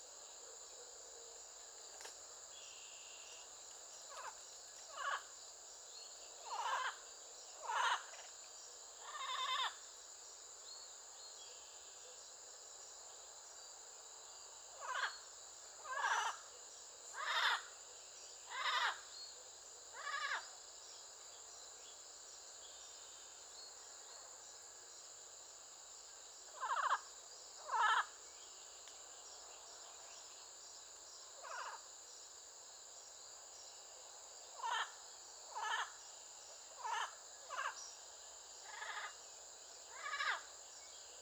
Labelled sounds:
Yellow-headed Amazon (Amazona oratrix)
- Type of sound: call